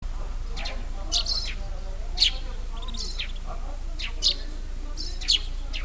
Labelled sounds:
Eurasian Tree Sparrow (Passer montanus)
- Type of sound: flight call
- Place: Aktayuzh, Kilemarskiy rayon, Respublika Mariy El, Russian Federation
- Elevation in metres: 100
- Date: 2016-04-02 08:00